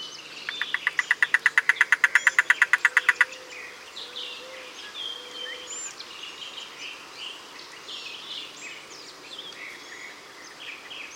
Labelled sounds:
Yellow-billed Cuckoo (Coccyzus americanus)